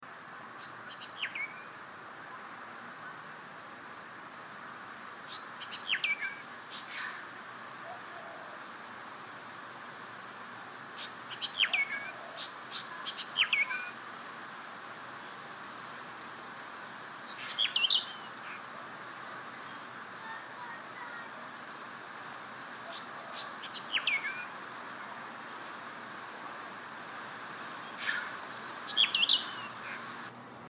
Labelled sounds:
Brown Thornbill (Acanthiza pusilla)
- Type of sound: call
- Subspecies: pusilla
- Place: Sandy Point, Victoria, Australia
- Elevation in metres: 10
- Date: 2013-06-09 11:00
- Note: A bird calling while feeding in a garden